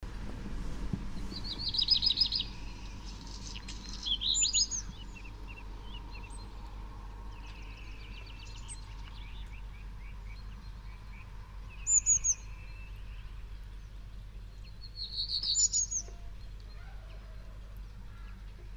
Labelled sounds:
Black Redstart (Phoenicurus ochruros)
- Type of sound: song
- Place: Hulta, Linköping Municipality, Östergötlands län, Sweden
- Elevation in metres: 120
- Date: 2024-04-27 12:00